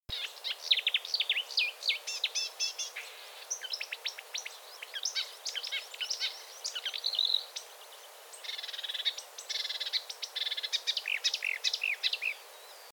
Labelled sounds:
Marsh Warbler (Acrocephalus palustris)
- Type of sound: song
- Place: Shetland, United Kingdom
- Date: 2009-06-13